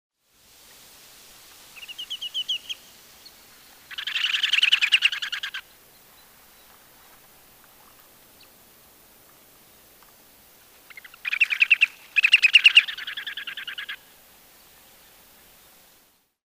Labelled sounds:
Lesser Yellowlegs (Tringa flavipes)
- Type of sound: call
- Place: River Lakes Conservation Area near Viera, Brevard Co, Florida, United States
- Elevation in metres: 0
- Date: 2018-11-29 09:24
- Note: two interacting